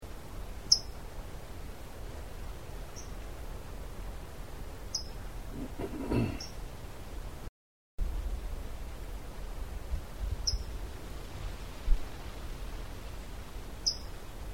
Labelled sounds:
Flavescent Warbler (Myiothlypis flaveola)
- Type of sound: call
- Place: Andrew's Camp, Noel Kempff Mercado NP, Santa Cruz, Bolivia
- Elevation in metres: 200
- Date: 1993-04-09 16:30
- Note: In low dry forest on the Serrania